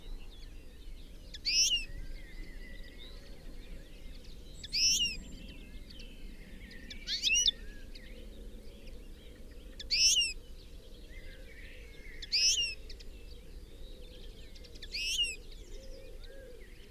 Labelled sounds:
Common Linnet (Linaria cannabina)
- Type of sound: call, song
- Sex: male
- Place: Ryedale District (near East Lutton), North Yorkshire, England, United Kingdom
- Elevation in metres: 90
- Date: 2012-05-26 05:27
- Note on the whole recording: Linnet and goldfinch soundscape ... not filtered ... parabolic ... starts with linnet calls ... goldfinch song ... linnet song